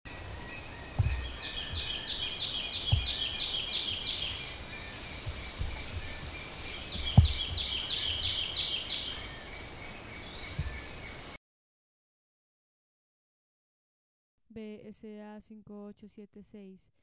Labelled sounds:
Lemon-chested Greenlet (Hylophilus thoracicus)
- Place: PNN Chiribiquete, cunaré- Amú, Colombia
- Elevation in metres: 350
- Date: 2001-01-02